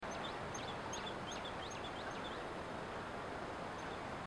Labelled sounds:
Common Tailorbird (Orthotomus sutorius)
- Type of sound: call
- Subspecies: longicauda
- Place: 14, 45 (near Hanoi), Ba Đình, Hà Nội, Vietnam
- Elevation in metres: 20
- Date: 2016-01-20 10:00
- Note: A small bird calling from trees beside a lake. A Grey-headed Canary-flycatcher was in the area but i'm not sure if this is its call